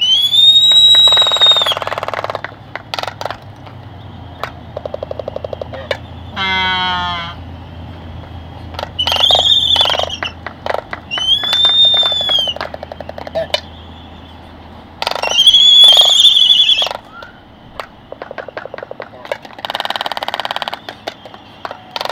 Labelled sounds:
Laysan Albatross (Phoebastria immutabilis)